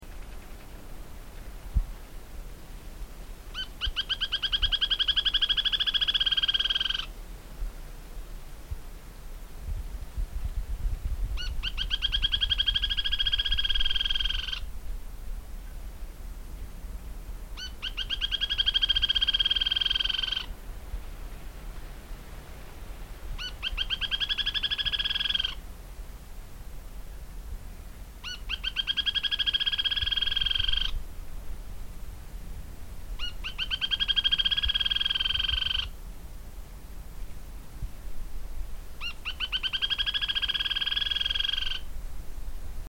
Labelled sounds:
Cinereous-breasted Spinetail (Synallaxis hypospodia)
- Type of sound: song
- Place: Quebrada Mishquiyacu, Moyobamba, San Martin, Peru
- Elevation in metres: 1100
- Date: 2013-05-20
- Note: same birds as XC195191